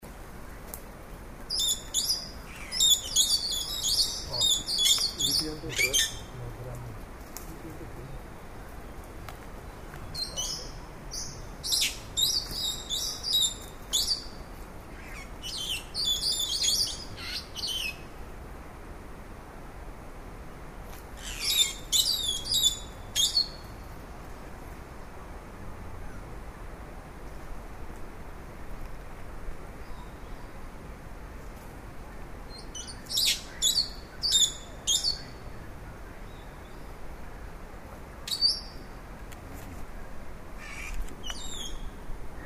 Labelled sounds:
Yellow-fronted Parrot (Poicephalus flavifrons)
- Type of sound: call
- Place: Wondo Genet, Ethiopia
- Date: 2009-10-16